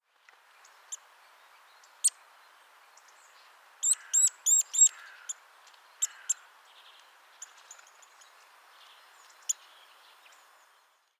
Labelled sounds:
Eurasian Nuthatch (Sitta europaea)
- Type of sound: call
- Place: Tartu, Tartu City, Tartu maakond, Estonia
- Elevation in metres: 60
- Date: 2022-01-10 10:00
- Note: Zeet-zeet and zit calls. HPF NR